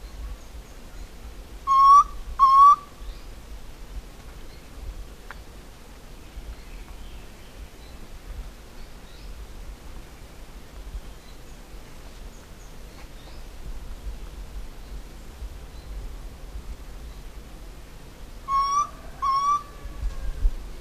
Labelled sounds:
White-throated Antpitta (Grallaria albigula)
- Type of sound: song